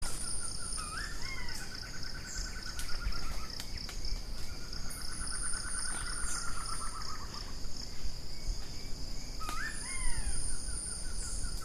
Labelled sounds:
Scaly-breasted Woodpecker (Celeus grammicus)
- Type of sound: song
- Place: Mitu, Vaupes, Colombia
- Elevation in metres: 170
- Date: 2012-01-07 07:00